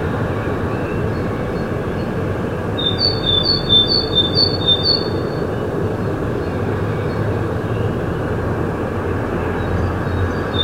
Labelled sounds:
Great Tit (Parus major)
- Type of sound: song